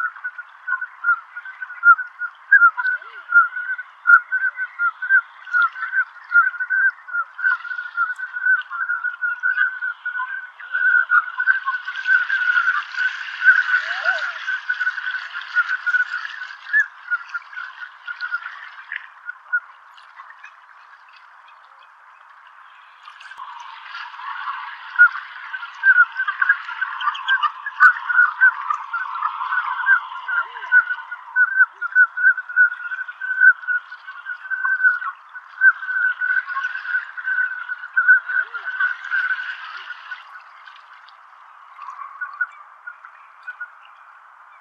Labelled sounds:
Common Scoter (Melanitta nigra)